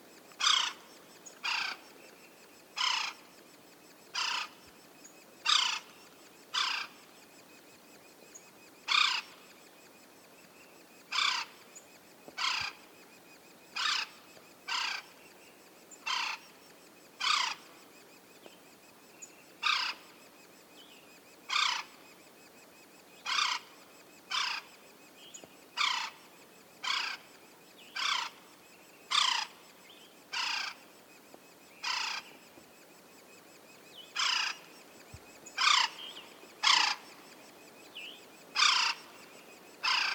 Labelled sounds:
Williamson's Sapsucker (Sphyrapicus thyroideus)
- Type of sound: alarm call